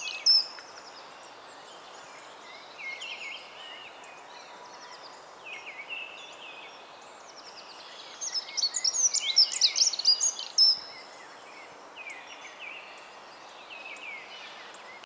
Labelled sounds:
Dunnock (Prunella modularis)
- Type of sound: song